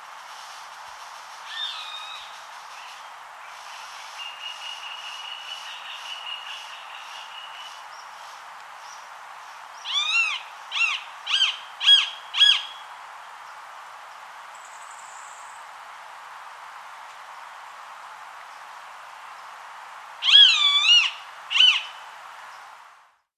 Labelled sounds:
Roadside Hawk (Rupornis magnirostris)
- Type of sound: call